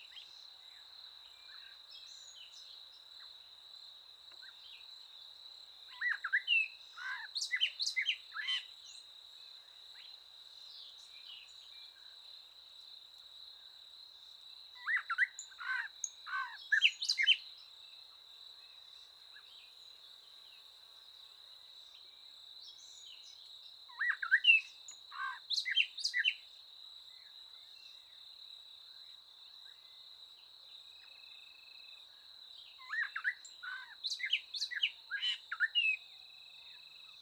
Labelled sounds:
Blue Mockingbird (Melanotis caerulescens)
- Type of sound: song